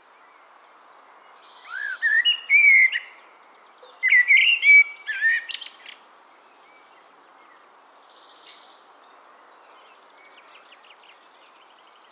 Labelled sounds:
Common Blackbird (Turdus merula)
- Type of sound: song